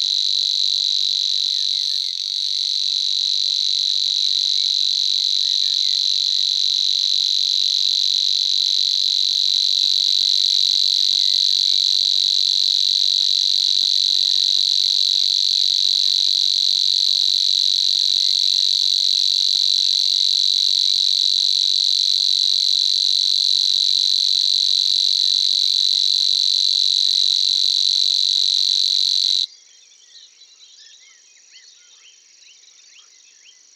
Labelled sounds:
Savi's Warbler (Locustella luscinioides)
- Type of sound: song